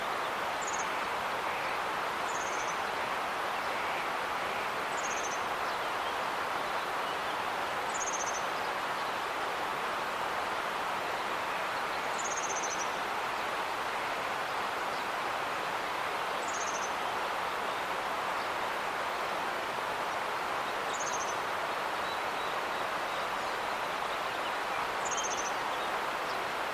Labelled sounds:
Eurasian Blue Tit (Cyanistes caeruleus)
- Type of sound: song
- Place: Ceillac, Hautes-Alpes, Provence-Alpes-Côte d'Azur, France
- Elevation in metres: 1700
- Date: 2020-08-07 06:00